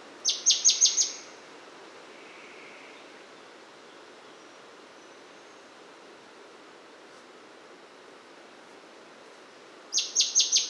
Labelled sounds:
Rufous Scrubbird (Atrichornis rufescens)
- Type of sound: Song